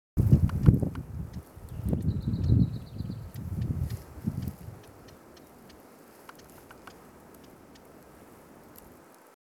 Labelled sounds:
Eastern Subalpine Warbler (Curruca cantillans)
- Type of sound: call, song
- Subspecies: albistriata
- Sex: male
- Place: Nordstrand, Skagen, Frederikshavn Municipality, North Denmark Region, Denmark
- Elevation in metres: 2
- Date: 2014-05-04 09:30